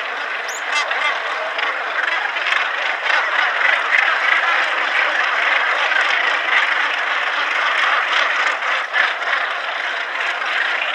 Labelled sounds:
Northern Gannet (Morus bassanus)
- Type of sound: call